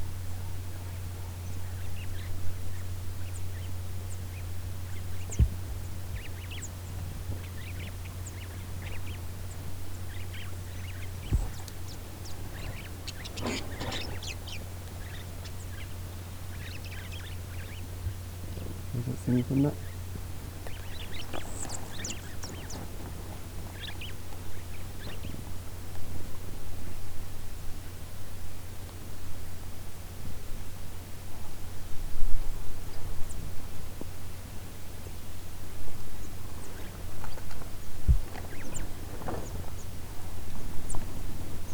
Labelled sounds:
Ash-breasted Sierra Finch (Geospizopsis plebejus)
- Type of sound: song